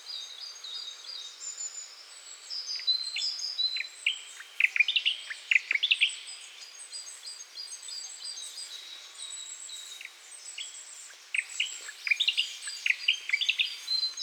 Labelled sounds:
Gray's Grasshopper Warbler (Helopsaltes fasciolatus)
- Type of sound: song